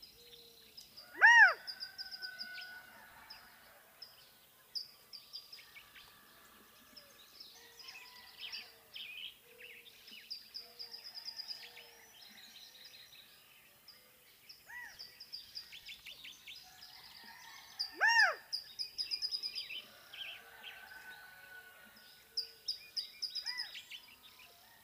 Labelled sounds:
California Quail (Callipepla californica)